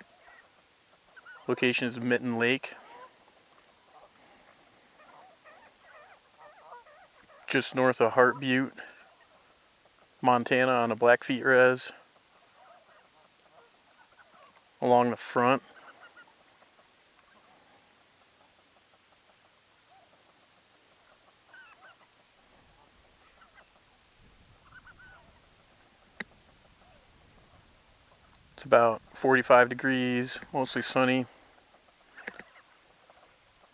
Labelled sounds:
Canvasback (Aythya valisineria)
- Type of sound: song